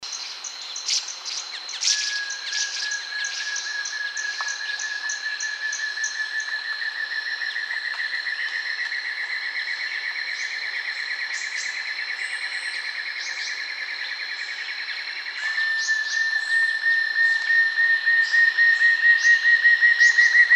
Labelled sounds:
Black-and-yellow Broadbill (Eurylaimus ochromalus)
- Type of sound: song
- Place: Kubah National Park, nr Park HQ, Sarawak, Malaysia
- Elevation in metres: 180
- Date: 2014-02-18 17:39